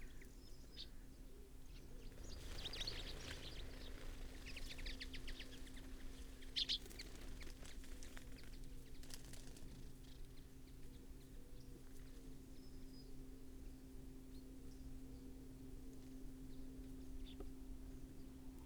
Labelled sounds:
Eurasian Tree Sparrow (Passer montanus)
- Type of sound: call, flight call
- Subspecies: montanus
- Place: Ryedale District (near East Lutton), North Yorkshire, England, United Kingdom
- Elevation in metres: 90
- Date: 2022-07-22 05:53